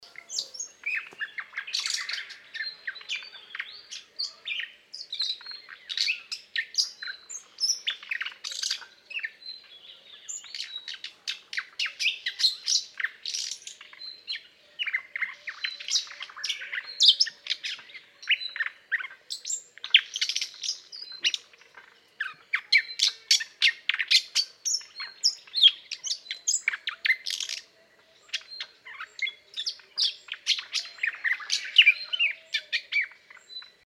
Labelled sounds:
Thrush Nightingale (Luscinia luscinia)
- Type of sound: subsong
- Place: Gwabi River Lodge, Chirundu, Southern Province, Zambia
- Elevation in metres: 400
- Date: 2021-12-23